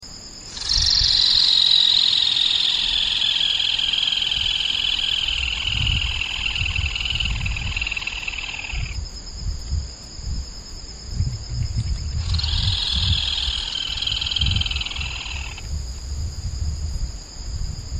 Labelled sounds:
Rufous-sided Crake (Laterallus melanophaius)
- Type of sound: duet, song
- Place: Banhado do Maçarico, Rio Grande, Rio Grande do Sul, Brazil
- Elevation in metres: 9
- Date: 2012-01-29 8:00
- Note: After playback; in sawgrass wetland; bird observed and id confirmed